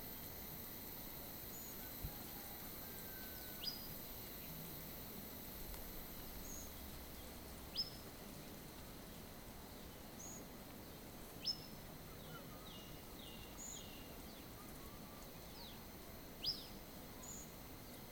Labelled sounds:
Cardinal Myzomela (Myzomela cardinalis)
- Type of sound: call